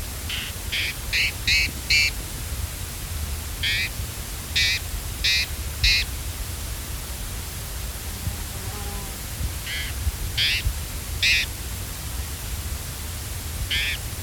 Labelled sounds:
Steinbach's Canastero (Pseudasthenes steinbachi)
- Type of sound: call